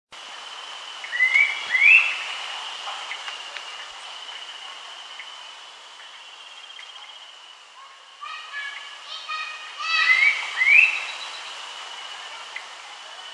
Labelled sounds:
Santa Marta Antpitta (Grallaria bangsi)
- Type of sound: song
- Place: Santa Marta, Magdalena, Colombia
- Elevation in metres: 1900
- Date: 1997-07-11 00:00